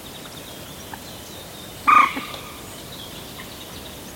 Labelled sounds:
Common Moorhen (Gallinula chloropus)
- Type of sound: call
- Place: Paul do Boquilobo, Golegã, Santarém District, Portugal
- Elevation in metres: 20
- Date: 2016-03-08 17:00